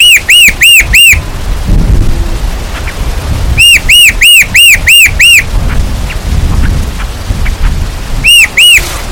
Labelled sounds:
Spot-breasted Parrotbill (Paradoxornis guttaticollis)
- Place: Hong Kong, China
- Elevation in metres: 200
- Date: 2022-04-15 08:00
- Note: escaped